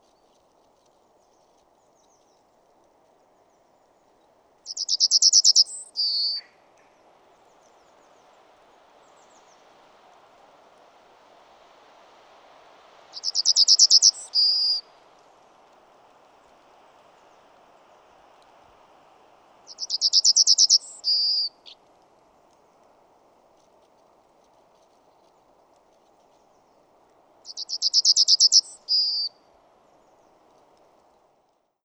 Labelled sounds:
Yellowhammer (Emberiza citrinella)
- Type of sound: song